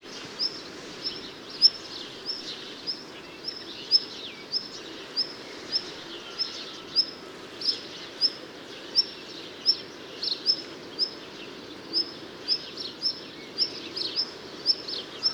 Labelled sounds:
Black Redstart (Phoenicurus ochruros)
- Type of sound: alarm call
- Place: Moraleja de Mata Cabras, Avila Province, Spain
- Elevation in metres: 800
- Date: 2013-03-29 06:19